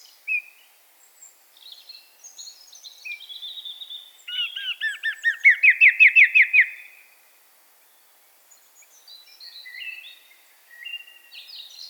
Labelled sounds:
Song Thrush (Turdus philomelos)
- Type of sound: song